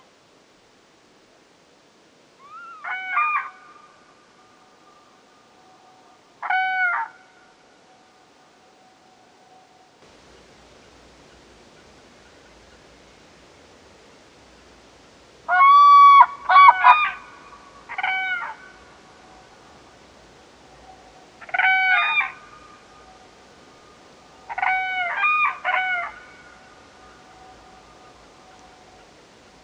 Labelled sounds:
Common Crane (Grus grus)